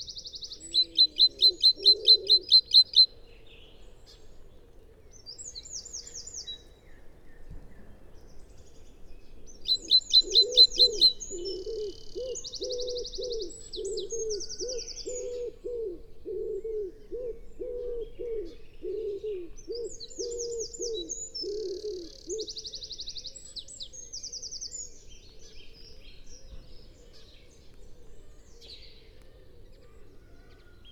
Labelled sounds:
Great Tit (Parus major)
- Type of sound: song